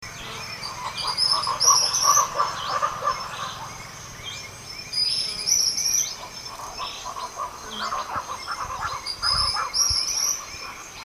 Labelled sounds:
Tropical Kingbird (Tyrannus melancholicus)
- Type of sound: dawn song
- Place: piton de l'Armontabo, French Guiana
- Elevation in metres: 150
- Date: 2006-11-20 06:10